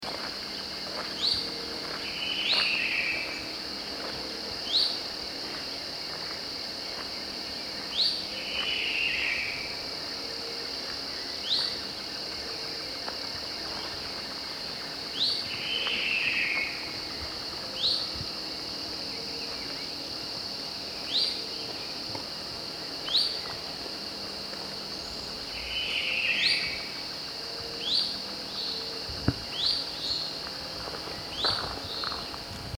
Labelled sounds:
Yellow-olive Flatbill (Tolmomyias sulphurescens)
- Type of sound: call
- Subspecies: pallescens
- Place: Barra do Bugres, Barra do Bugres, Mato Grosso, Brazil
- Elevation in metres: 280
- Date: 2020-11-08 17:00